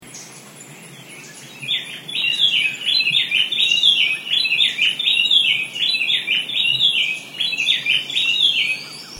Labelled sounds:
Grey-breasted Wood Wren (Henicorhina leucophrys)
- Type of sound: duet, song
- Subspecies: boliviana
- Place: Old rd Cochabamba - V. Tunari, Camp 3; Carrasco NP, Cochabamba, Bolivia
- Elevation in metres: 1500
- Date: 1996-08-23 7:00